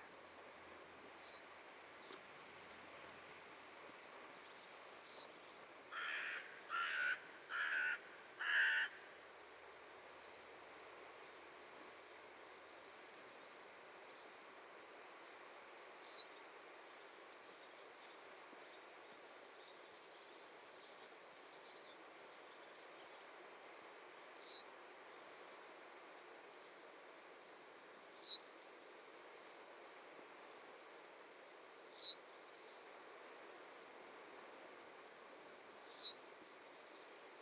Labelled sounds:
Pine Bunting (Emberiza leucocephalos)
- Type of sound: call